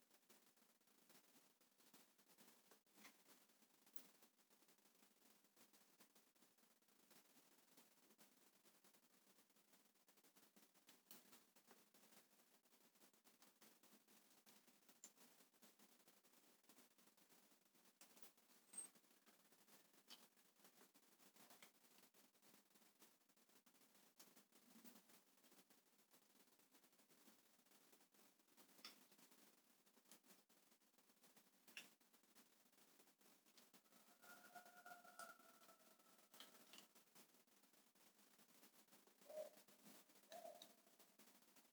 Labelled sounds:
Rufous-banded Owl (Strix albitarsis)
- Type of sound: call